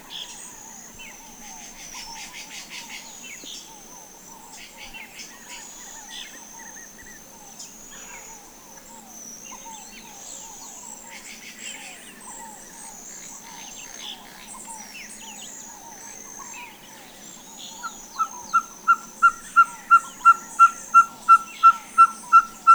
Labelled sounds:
Ferruginous Pygmy Owl (Glaucidium brasilianum)
- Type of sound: canto